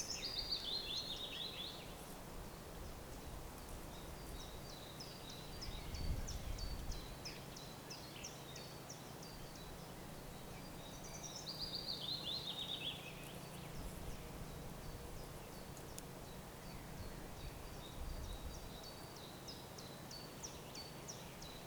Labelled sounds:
Willow Warbler (Phylloscopus trochilus)
- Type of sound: song